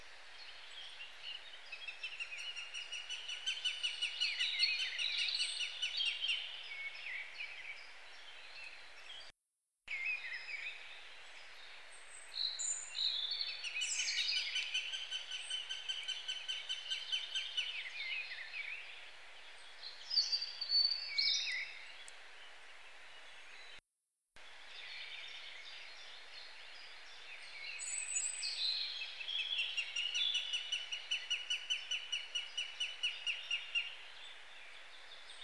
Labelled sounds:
Eurasian Sparrowhawk (Accipiter nisus)
- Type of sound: song
- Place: Bieszczadzki PN, Nasiczne, Carphatian Mountains, Poland
- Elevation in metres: 700
- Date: 2020-05-21 5:30